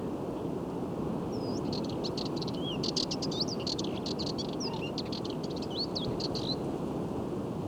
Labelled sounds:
Sardinian Warbler (Curruca melanocephala)
- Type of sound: song
- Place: Le Grau du Roi, France
- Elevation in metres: 0
- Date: 2018-03-31 07:00